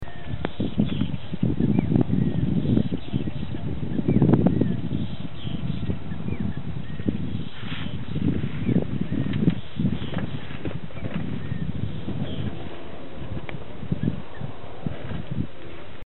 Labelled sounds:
Apolinar's Wren (Cistothorus apolinari)
- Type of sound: song
- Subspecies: apolinari
- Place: Cerro de la Conejera (Bogota), Colombia
- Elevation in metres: 2500
- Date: 2008-01-05 06:15